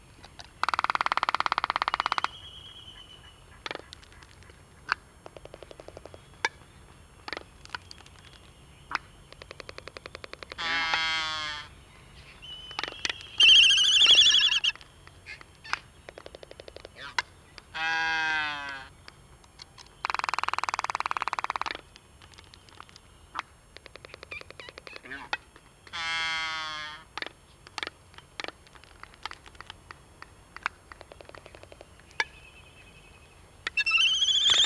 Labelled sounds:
Laysan Albatross (Phoebastria immutabilis)
- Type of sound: call
- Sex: female, male
- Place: Sand Island, Midway Atoll, United States
- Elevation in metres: 10
- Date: 1997-12-23 05:30
- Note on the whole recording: Laysan pair ... unfiltered ... parabolic ... overmodulated